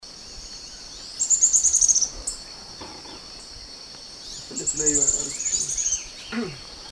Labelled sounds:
Pallid Spinetail (Cranioleuca pallida)
- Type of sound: song
- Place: Intervales State Park. Residential area, Brazil
- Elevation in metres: 850
- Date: 2014-01-08 08:00